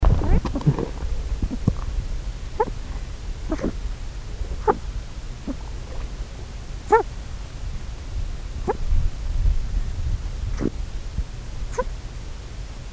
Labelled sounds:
Horned Coot (Fulica cornuta)
- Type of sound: song
- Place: Laguna Menique, II Region, Chile
- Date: 1997-11-22